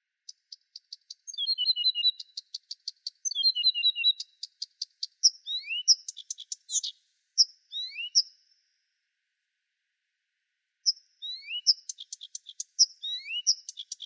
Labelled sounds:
Blyth's Reed Warbler (Acrocephalus dumetorum)
- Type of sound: song